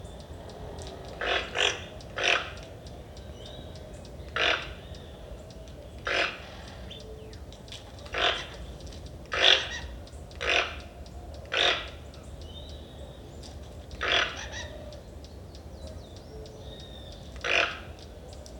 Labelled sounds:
Toco Toucan (Ramphastos toco)
- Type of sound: call
- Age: adult
- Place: Zoológico Municipal de Guarulhos, Guarulhos, São Paulo, Brazil
- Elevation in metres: 750
- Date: 2020-06-30 06:30